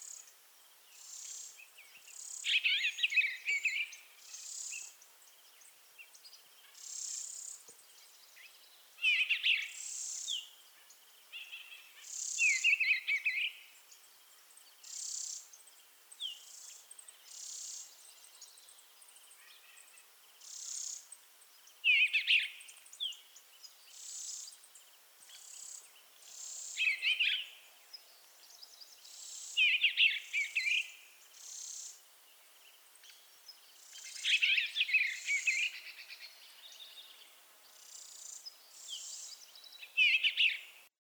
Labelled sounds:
Eastern Bluebird (Sialia sialis)
- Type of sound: song